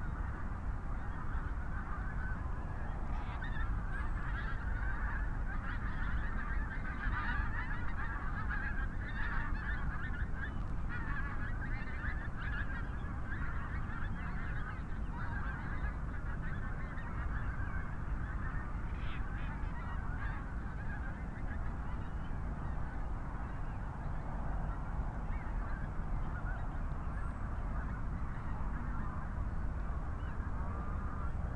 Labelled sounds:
Pink-footed Goose (Anser brachyrhynchus)